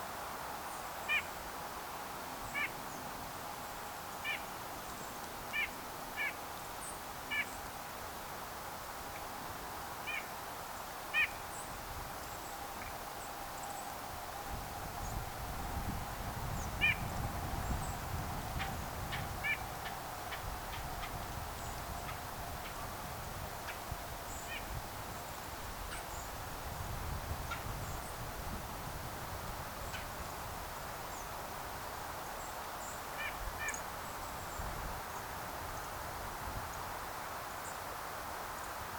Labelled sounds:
White-breasted Nuthatch (Sitta carolinensis)
- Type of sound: call
- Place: Valley Forge National Historical Park, Montgomery County, Pennsylvania, United States
- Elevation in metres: 60
- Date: 2017-01-15 13:52